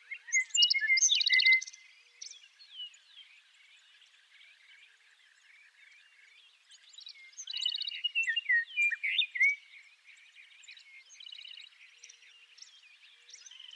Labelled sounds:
Scott's Oriole (Icterus parisorum)
- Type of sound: dawn song